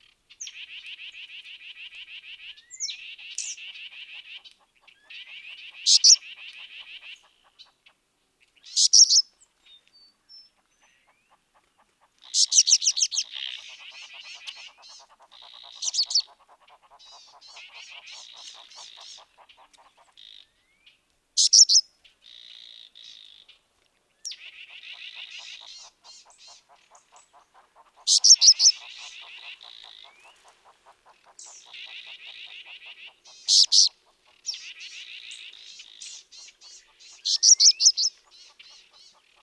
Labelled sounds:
Yellow-vented Eremomela (Eremomela flavicrissalis)
- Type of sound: call